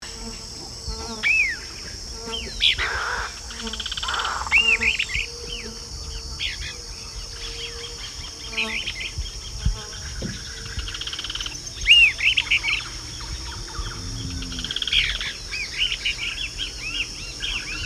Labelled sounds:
Large Elaenia (Elaenia spectabilis)
- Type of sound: song
- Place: Fazenda Santa Tereza, Rio Pixaim, Mato Grosso, Brazil
- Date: 2009-04-14 06:20